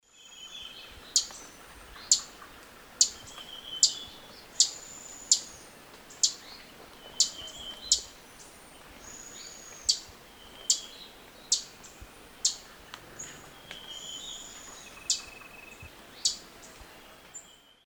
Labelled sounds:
Canada Warbler (Cardellina canadensis)
- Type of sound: call, calls
- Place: Napo: 'Cabañas San Isidro', 1-2 km SW Cosanga, Ecuador
- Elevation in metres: 2050